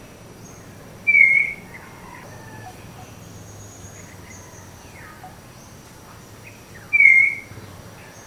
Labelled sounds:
Spotted Wood Kingfisher (Actenoides lindsayi)
- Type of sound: call
- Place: Quezon City, Metro Manila, Philippines
- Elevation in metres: 70
- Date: 2016-02-20 08:00